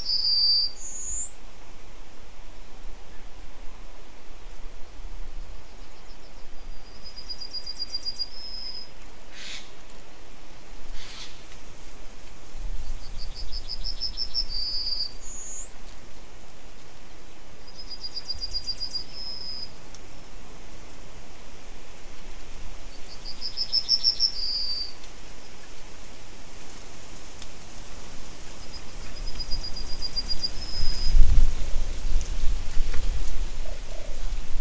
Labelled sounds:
Yellowhammer (Emberiza citrinella)
- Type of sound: song